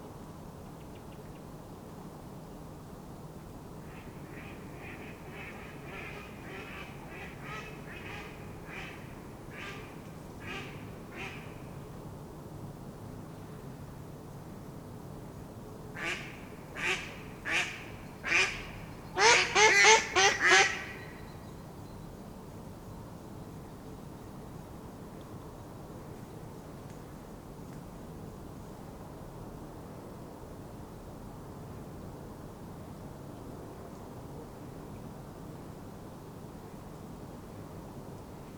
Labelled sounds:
Mallard (Anas platyrhynchos)
- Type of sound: call